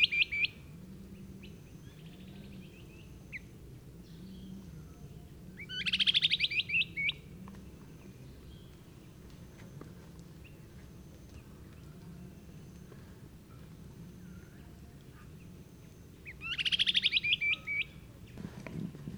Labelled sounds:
Common Woodshrike (Tephrodornis pondicerianus)
- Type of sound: song